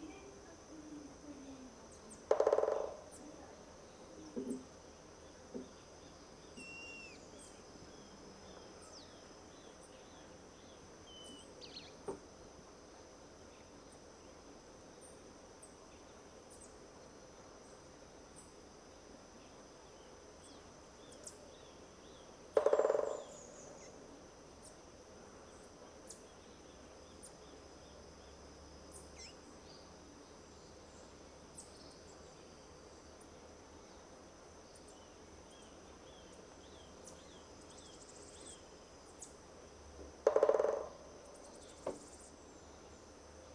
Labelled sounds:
Guayaquil Woodpecker (Campephilus gayaquilensis)